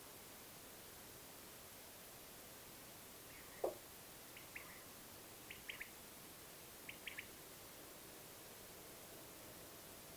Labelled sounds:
Common Quail (Coturnix coturnix)
- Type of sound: nocturnal flight call
- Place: Cheshire St, Audlem, Cheshire, England, United Kingdom
- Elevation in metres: 70
- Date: 2020-05-29 01:23